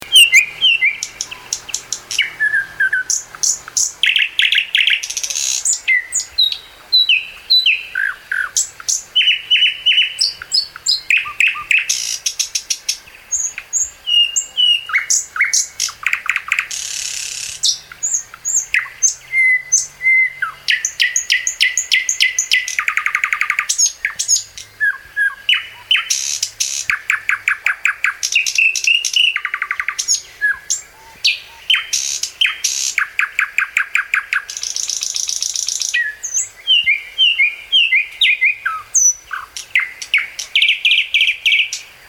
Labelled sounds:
Thrush Nightingale (Luscinia luscinia)
- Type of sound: song
- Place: Turaŭ, Zhytkavichy District, Gomel Region, Belarus
- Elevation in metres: 120
- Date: 2019-05-18 21:30
- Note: from Turov Area, coordinates are NOT the exact location!